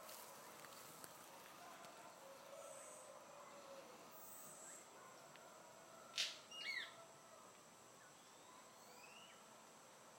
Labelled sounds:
Golden-collared Manakin (Manacus vitellinus)
- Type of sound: call